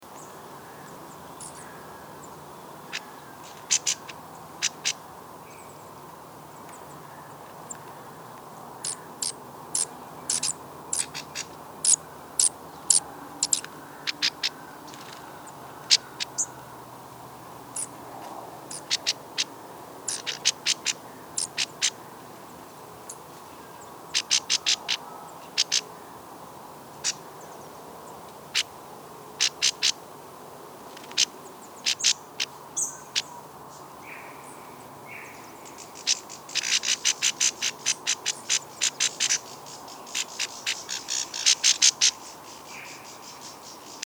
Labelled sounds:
Brown Thornbill (Acanthiza pusilla)
- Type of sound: call
- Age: adult
- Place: Devonport, Devonport City Council, Tasmania, Australia
- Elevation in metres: 30
- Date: 2020-06-04 10:00